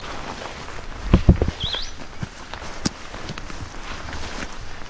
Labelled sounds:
Andean Tinamou (Nothoprocta pentlandii)
- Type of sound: song
- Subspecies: ambigua
- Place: Via Antigua a Linderos, Barrio Linderos. Near Sendero El Limo. West of Vilcabamba, Loja, Ecuador
- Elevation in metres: 1600
- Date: 2020-02-04 18:08